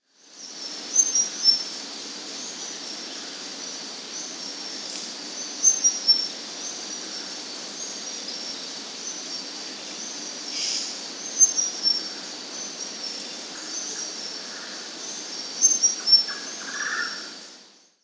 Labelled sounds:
Temminck's Sunbird (Aethopyga temminckii)
- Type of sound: song
- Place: Silau Silau trail, Mount Kinabalu, Sabah, Borneo, Malaysia
- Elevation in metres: 1600
- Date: 2011-11-06 10:00
- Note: Three-note descending phrases in primary forest by a stream